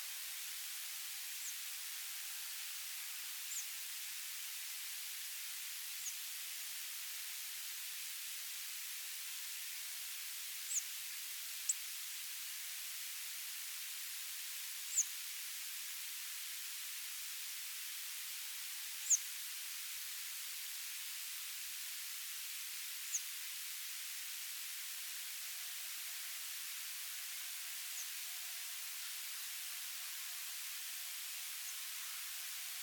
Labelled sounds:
Hawfinch (Coccothraustes coccothraustes)
- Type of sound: nocturnal flight call
- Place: Bremerhaven, Bremen, Germany
- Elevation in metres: 10
- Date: 2020-05-25 23:50